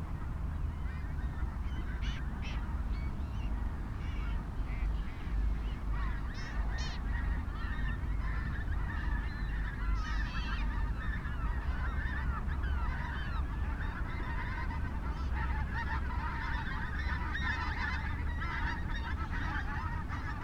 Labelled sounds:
Pink-footed Goose (Anser brachyrhynchus)